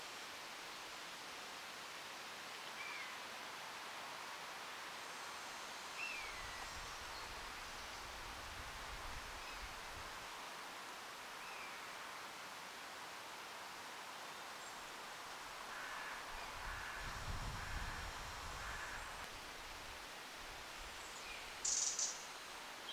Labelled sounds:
Common Buzzard (Buteo buteo)
- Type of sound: call, flight call
- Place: Great Britain (near Wallington), Greater London, England, United Kingdom
- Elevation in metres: 80
- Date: 2020-08-26 04:40
- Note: Slightly modified using HP Filter only. Recorded at night using Tascam DR-05x recorder and a Depusheng Shotgun Microphone from my suburban, South London garden. Most likely disturbed from roost nearby